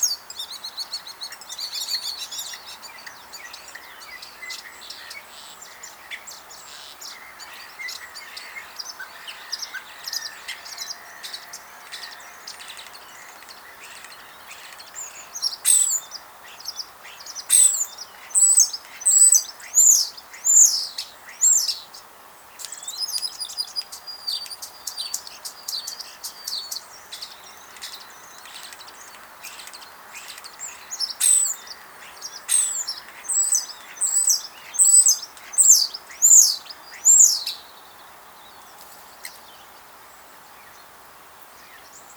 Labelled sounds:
Common Starling (Sturnus vulgaris)